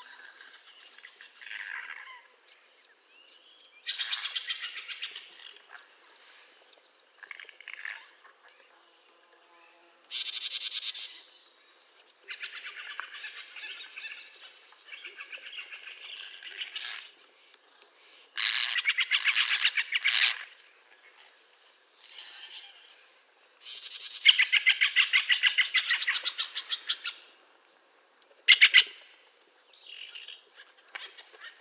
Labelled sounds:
Steller's Jay (Cyanocitta stelleri)
- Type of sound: call